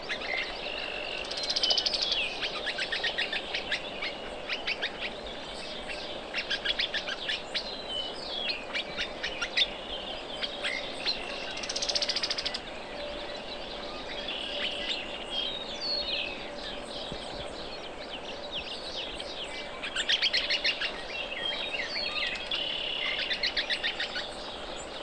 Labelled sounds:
Brown-headed Cowbird (Molothrus ater)
- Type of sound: rattle
- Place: Moffett River Bottoms, OK, United States
- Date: 1998-04-10 10:00
- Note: ID certainty 100%. (Archiv. tape 72 side B track 24 seq. A)